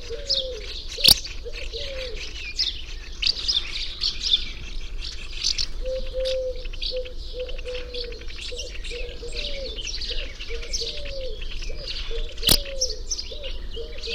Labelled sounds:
Eurasian Collared Dove (Streptopelia decaocto)
- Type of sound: song